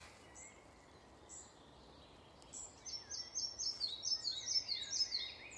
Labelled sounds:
Red-breasted Flycatcher (Ficedula parva)
- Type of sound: call, song
- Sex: male
- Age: juvenile
- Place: Årikefyris (near Uppsala), Uppsala, Uppsala län, Sweden
- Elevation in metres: 40
- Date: 2021-06-02 18:51
- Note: Mixed forest located next to a field and a small neighborhood. The bird stayed in deciduous trees. Plenty of tall trees as well as low vegetation